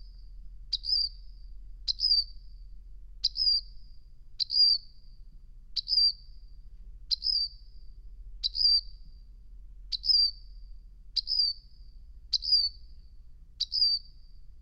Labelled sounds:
Rock Wren (Salpinctes obsoletus)
- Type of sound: call